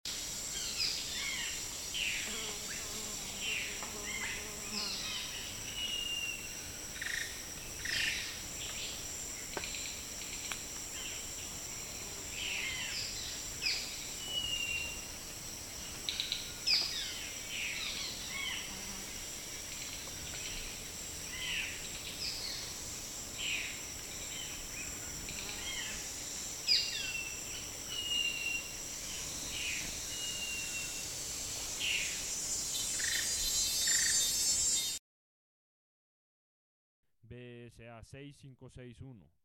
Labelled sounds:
Tawny-crowned Greenlet (Tunchiornis ochraceiceps)